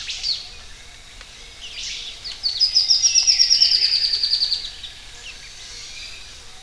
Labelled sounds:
Dot-winged Antwren (Microrhopias quixensis)
- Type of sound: song
- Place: Bonampak, Chiapas, Mexico
- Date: 2003-04-10 10:00
- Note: ID certainty 100%. (Archiv. tape 165 side A track 4 seq. A)